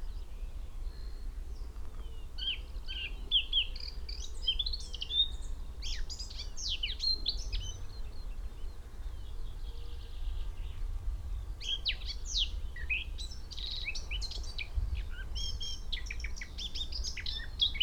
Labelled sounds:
Eurasian Blackcap (Sylvia atricapilla)
- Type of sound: song